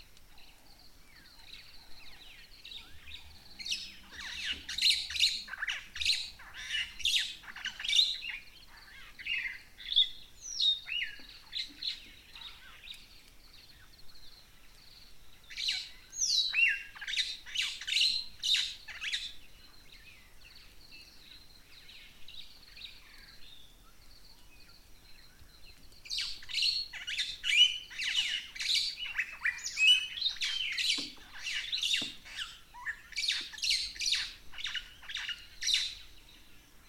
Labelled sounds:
Rüppell's Starling (Lamprotornis purpuroptera)
- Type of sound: dawn song